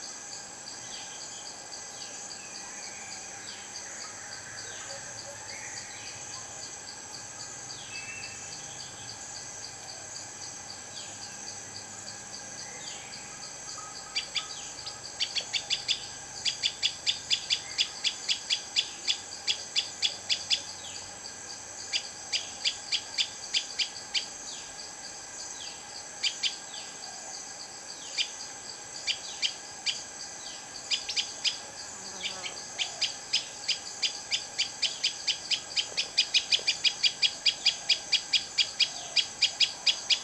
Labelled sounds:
Common Tailorbird (Orthotomus sutorius)
- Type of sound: alarm call